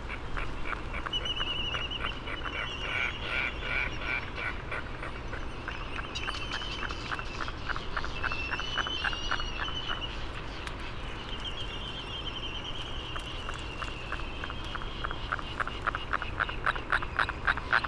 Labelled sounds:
White Tern (Gygis alba)
- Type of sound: call